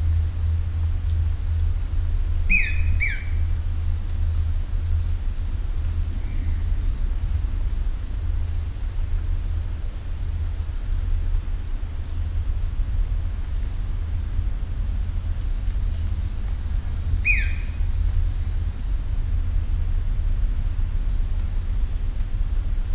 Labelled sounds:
Brownish Twistwing (Cnipodectes subbrunneus)
- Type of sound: song